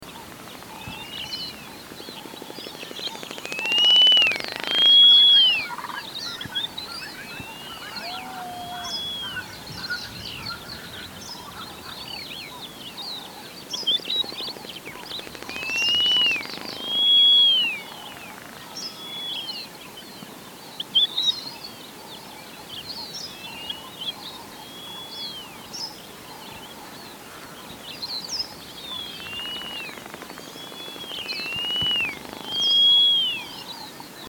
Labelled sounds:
Cape Clapper Lark (Mirafra apiata)
- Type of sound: song
- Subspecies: marjoriae
- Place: Aloe Canyons area, Swellendam Local Municipality, Overberg District Municipality, Western Cape, South Africa
- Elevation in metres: 90
- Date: 2019-11-18 06:06